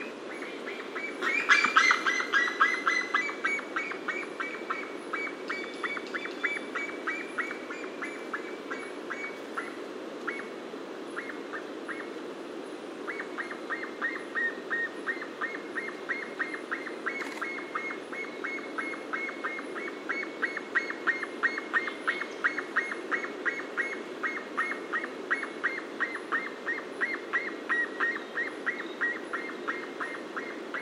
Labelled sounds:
Cauca Guan (Penelope perspicax)
- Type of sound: call
- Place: Otun Quimbaya, Colombia
- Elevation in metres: 2000
- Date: 2017-01-12 10:00